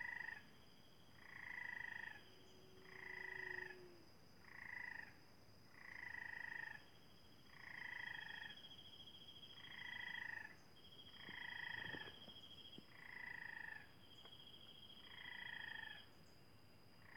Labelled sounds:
Stiles's Tapaculo (Scytalopus stilesi)
- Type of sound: song